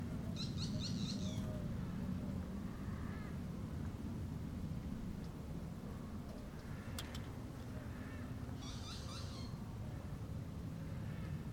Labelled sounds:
Boat-billed Flycatcher (Megarynchus pitangua)
- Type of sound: song
- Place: UCDB campus, Campo Grande, Mato Grosso do Sul, Brazil
- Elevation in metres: 650
- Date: 2017-04-09 09:00
- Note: Calling from dense forest on college campus in outskirts of urban city. Recording spliced to remove interference